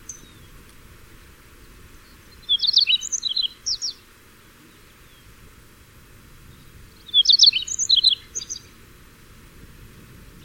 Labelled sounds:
Chinese Rubythroat (Calliope tschebaiewi)
- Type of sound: song